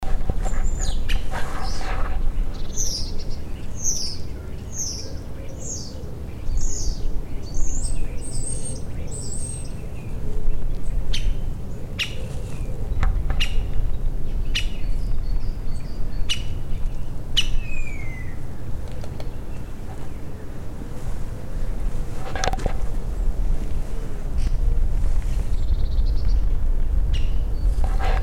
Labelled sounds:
Syrian Woodpecker (Dendrocopos syriacus)
- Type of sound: call
- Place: Jeziorko Wilanowskie, Poland
- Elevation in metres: 100
- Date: 2012-04-09